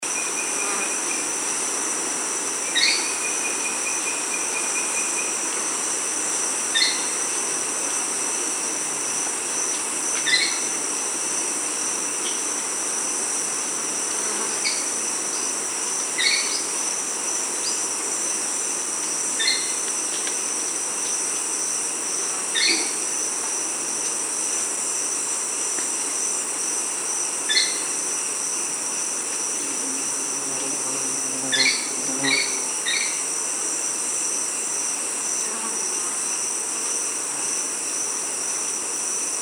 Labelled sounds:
White-bellied Tody-Tyrant (Hemitriccus griseipectus)
- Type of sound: call
- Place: Reserva Extrativista Alto Juruá. Pedra Pintada, Brazil
- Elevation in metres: 240
- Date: 1999-09-17 12:20